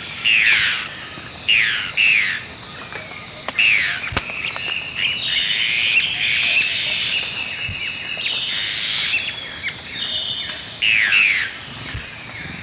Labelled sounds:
Dusky-throated Antshrike (Thamnomanes ardesiacus)
- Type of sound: call